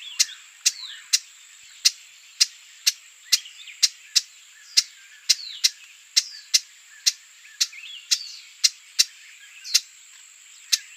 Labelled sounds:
Lanceolated Warbler (Locustella lanceolata)
- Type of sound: call